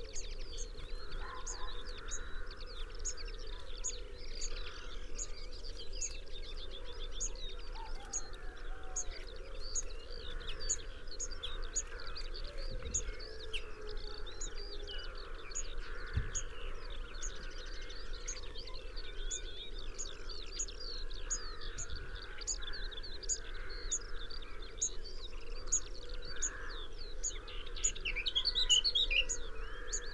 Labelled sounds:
Lesser Whitethroat (Curruca curruca)
- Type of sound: song